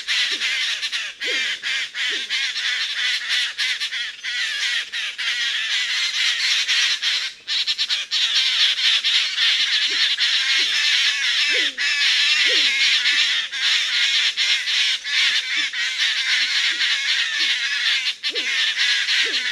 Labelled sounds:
San Blas Jay (Cyanocorax sanblasianus)
- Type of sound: call